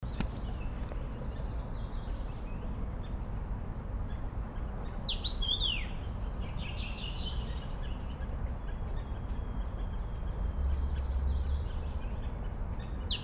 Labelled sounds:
Common Rosefinch (Carpodacus erythrinus)
- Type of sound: song
- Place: Bölesholmarna, Umeå, Umeå Municipality, Västerbottens län, Sweden
- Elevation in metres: 2
- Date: 2018-05-27 10:00
- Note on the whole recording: 2k